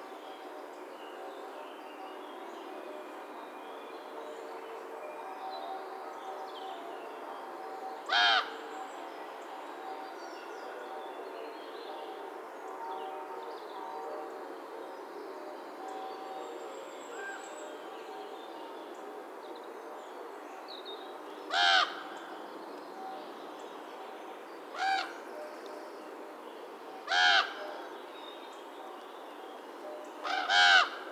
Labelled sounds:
Northern Raven (Corvus corax)
- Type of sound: call